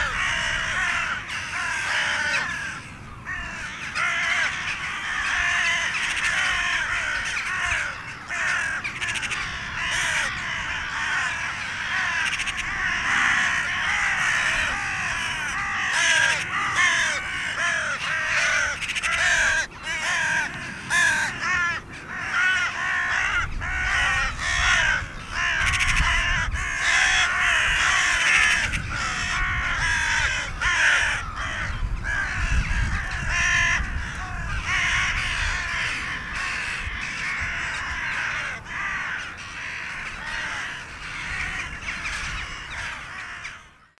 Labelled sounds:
Carrion Crow (Corvus corone)
- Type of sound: call